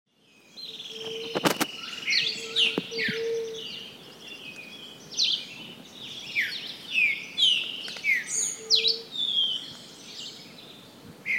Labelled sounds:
Streaked Saltator (Saltator striatipectus)
- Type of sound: song
- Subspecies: flavidicollis
- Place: Reserva Natural La Ceiba (Zapotillo - Loja) Malvas, Ecuador
- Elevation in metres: 260
- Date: 2015-02-21 09:30
- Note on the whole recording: Sampling Point 2